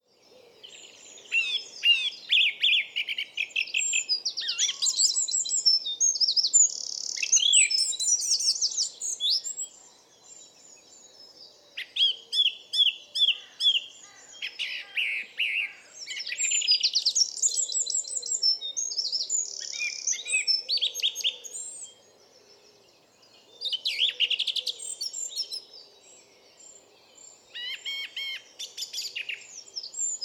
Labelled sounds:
Song Thrush (Turdus philomelos)
- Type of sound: song
- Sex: male
- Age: adult
- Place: Great Britain, Essex, England, United Kingdom
- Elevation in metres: 50
- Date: 2020-04-18 06:00
- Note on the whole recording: Recorded in a medium-sized tree adjacent to a small field of grass in a country park. The recording has not been altered